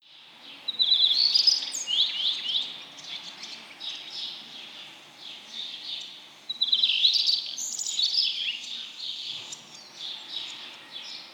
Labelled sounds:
Common Redstart (Phoenicurus phoenicurus)
- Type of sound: mimicry/imitation, song
- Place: Cordes-sur-Ciel, Tarn, Occitanie, France
- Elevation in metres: 280
- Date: 2020-04-30 06:30
- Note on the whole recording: Imitating the songs of Black Redstart (Phoenicurus ochruros) and Commom Chaffinch (Fringilla coelebs), maybe more (Serin, Blue Tit, Oriole?). Same bird as XC552639. High-pass filtered (1000Hz, 6dB)